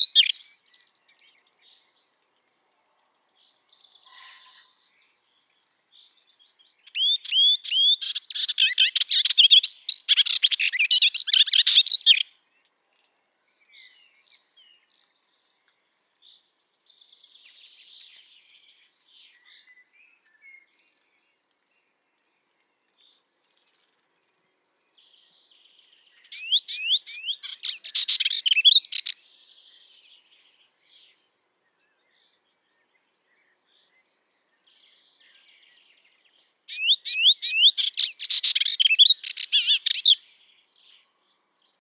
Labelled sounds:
Melodious Warbler (Hippolais polyglotta)
- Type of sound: song